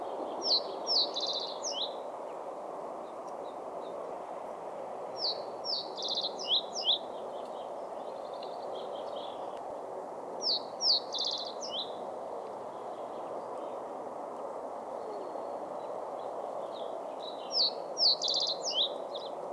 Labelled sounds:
Common Reed Bunting (Emberiza schoeniclus)
- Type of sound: song
- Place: Villanäs, Umeå, Västerbottens län, Sweden
- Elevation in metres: 0
- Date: 2017-04-28 09:00